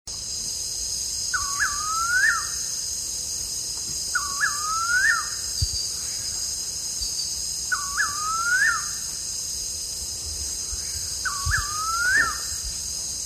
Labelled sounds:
Silky-tailed Nightjar (Antrostomus sericocaudatus)
- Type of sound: song
- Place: Heath River Wildlife Center, Rio Heath, La Paz, Bolivia
- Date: 2005-04-20 18:03